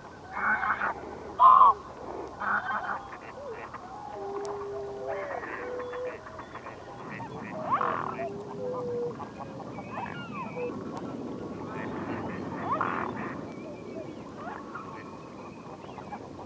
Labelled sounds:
Mute Swan (Cygnus olor)